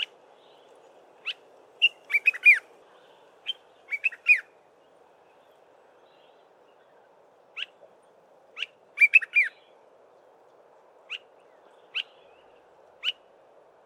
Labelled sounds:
Dark-capped Bulbul (Pycnonotus tricolor)
- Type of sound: song